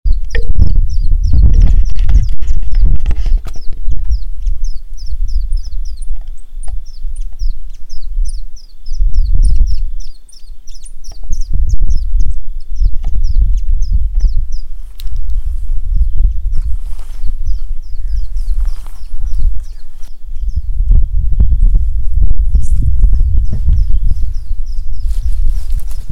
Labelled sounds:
Chestnut-bellied Flowerpiercer (Diglossa gloriosissima)
- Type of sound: song
- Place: Pueblo Rico, Risaralda, Colombia
- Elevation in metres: 2000
- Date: 2017-01-27 07:30